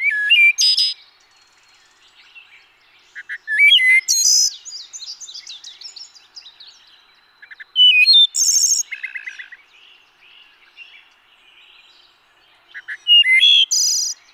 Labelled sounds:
Wood Thrush (Hylocichla mustelina)
- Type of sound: song